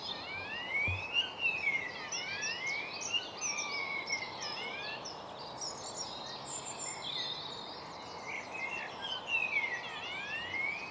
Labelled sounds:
Common Blackbird (Turdus merula)
- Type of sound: imitation, song
- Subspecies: merula
- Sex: male
- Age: adult
- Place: Great Britain (near Martlesham), Suffolk, England, United Kingdom
- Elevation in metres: 30
- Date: 2021-03-06 06:30
- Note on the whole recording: Mimicking ambulance siren. Village Location. There is a small wood directly opposite the recording. There is heathland and farmland several hundred metres away. There is a hospital about 4 miles away